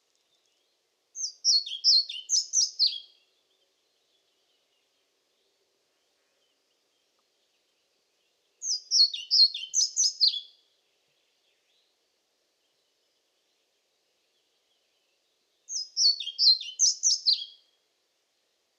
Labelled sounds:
European Pied Flycatcher (Ficedula hypoleuca)
- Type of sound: song